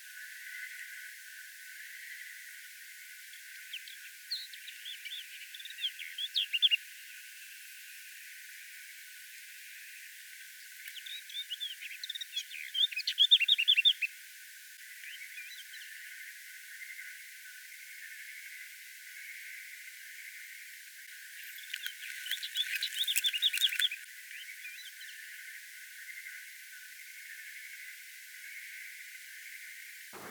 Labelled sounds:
Hume's Whitethroat (Sylvia althaea)
- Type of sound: song